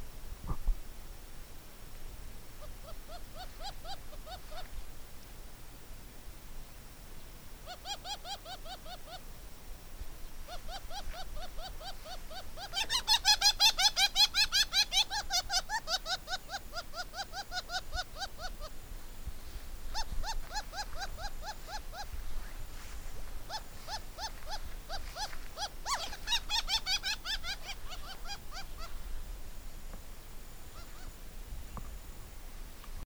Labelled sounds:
Wattled Jacana (Jacana jacana)